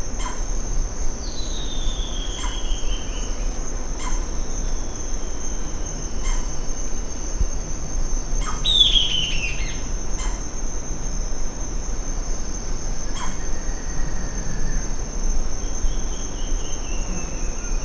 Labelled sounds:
Stresemann's Bristlefront (Merulaxis stresemanni)
- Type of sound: call